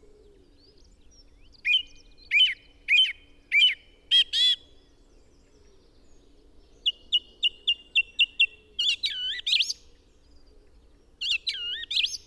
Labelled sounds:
Song Thrush (Turdus philomelos)
- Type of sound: song